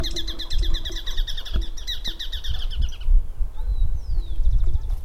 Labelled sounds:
Silvery-throated Spinetail (Synallaxis subpudica)
- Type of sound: song
- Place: Vereda Fraylejonal, La Calera, Cundinamarca, Colombia
- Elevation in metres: 3100
- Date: 2016-12-12 07:30
- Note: One pair was observed on fences and scrubs near the trail. At the beginning the cut is decapitated. Recording distance was 5 meters